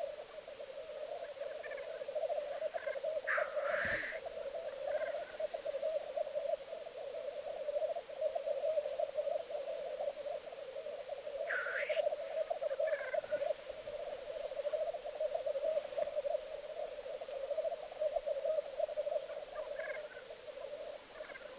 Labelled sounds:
Black Grouse (Lyrurus tetrix)
- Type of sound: lekking